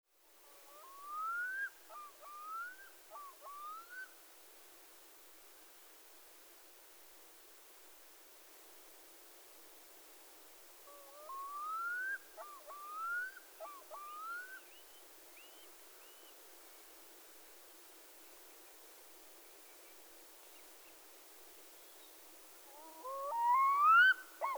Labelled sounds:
Black-throated Loon (Gavia arctica)
- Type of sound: song
- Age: adult
- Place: Vristulven, Västra Götalands län, Sweden
- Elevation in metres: 110
- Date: 1976-05-03 00:00